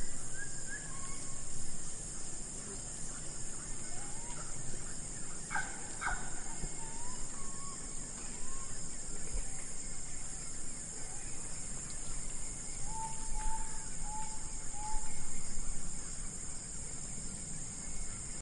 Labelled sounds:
Alta Floresta Antpitta (Hylopezus whittakeri)
- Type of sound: song